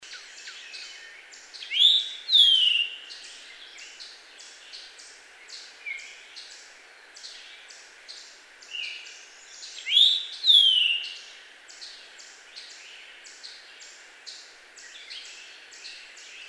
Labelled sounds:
Eastern Towhee (Pipilo erythrophthalmus)
- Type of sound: song
- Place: Abington (near Huntingdon Valley), Montgomery, Pennsylvania, United States
- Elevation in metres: 30
- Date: 2014-05-25 07:30